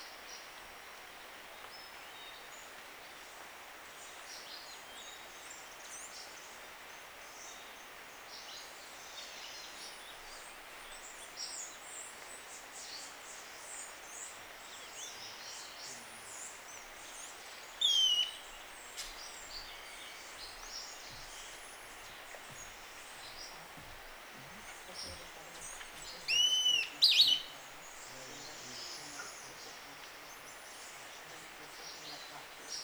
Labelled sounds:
Rusty-margined Flycatcher (Myiozetetes cayanensis)
- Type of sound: song